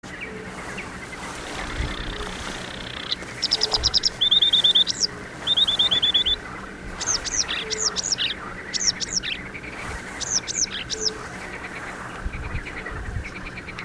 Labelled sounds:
Sedge Warbler (Acrocephalus schoenobaenus)
- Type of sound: song
- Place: Khvadukasy, Krasnochetayskiy rayon, Chuvashia, Russian Federation
- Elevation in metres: 60
- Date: 2017-05-26 18:30